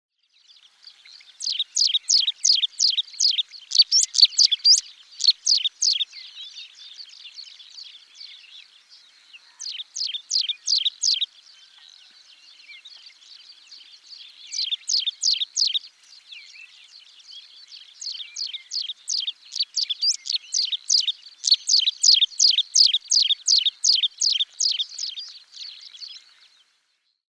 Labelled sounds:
Churring Cisticola (Cisticola njombe)
- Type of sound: song
- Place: Plains around Chelinda, Nyika NP, Malawi
- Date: 2017-12-11 06:00